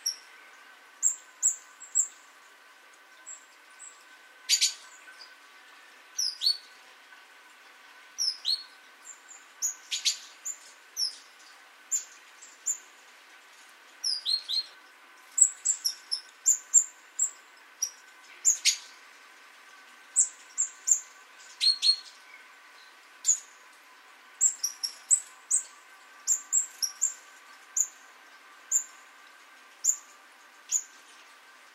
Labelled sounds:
Great Tit (Parus major)
- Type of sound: call